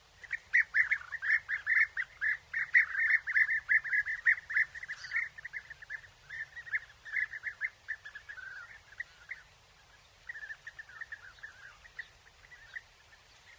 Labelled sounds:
European Bee-eater (Merops apiaster)